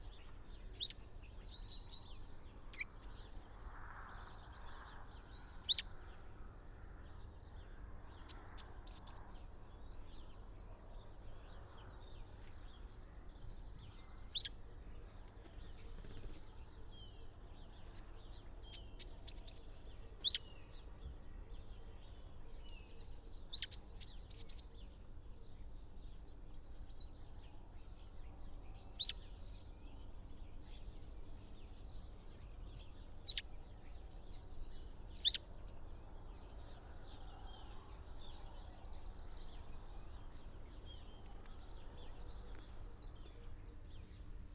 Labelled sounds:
Eurasian Blue Tit (Cyanistes caeruleus)
- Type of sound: call
- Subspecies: obscurus
- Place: Great Britain (near Helperthorpe), North Yorkshire, England, United Kingdom
- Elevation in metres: 80
- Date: 2019-02-11 07:24